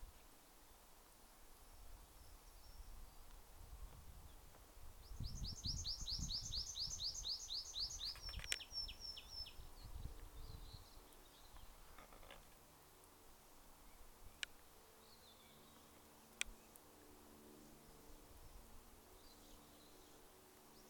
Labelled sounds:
Tree Pipit (Anthus trivialis)
- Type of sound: song